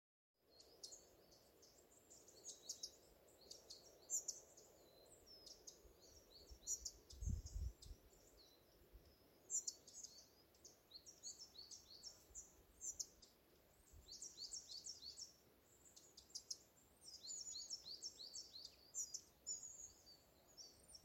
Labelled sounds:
Spotted Flycatcher (Muscicapa striata)
- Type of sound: alarm call, call
- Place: Sila National Park, Province of Cosenza, Calabria, Italy
- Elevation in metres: 1460
- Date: 2020-08-20 16:32